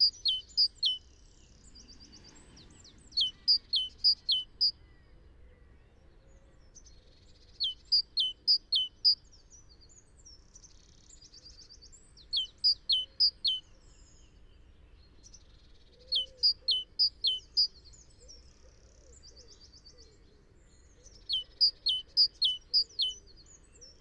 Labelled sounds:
Great Tit (Parus major)
- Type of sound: song